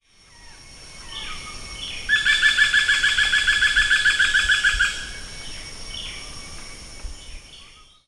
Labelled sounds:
Olive-backed Woodpecker (Gecinulus rafflesii)
- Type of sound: song
- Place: Danum Valley, Sabah, Borneo, Malaysia
- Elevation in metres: 300